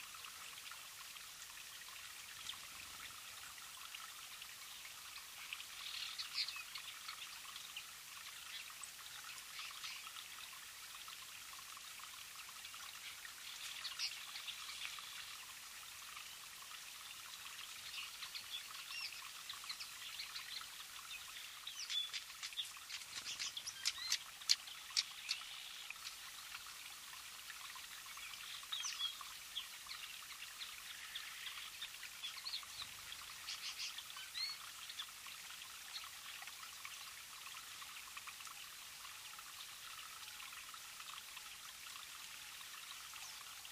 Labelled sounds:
Common Linnet (Linaria cannabina)